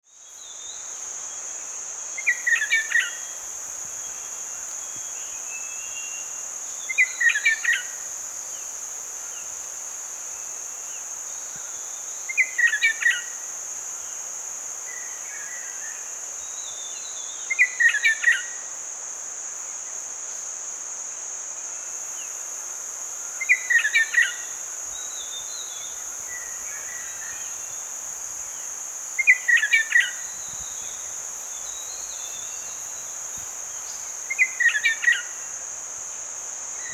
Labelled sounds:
Grey-chested Babbler (Kakamega poliothorax)
- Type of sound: song
- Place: Kakamega National Park, Kakamega, Kenya
- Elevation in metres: 1600
- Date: 2020-02-29 10:00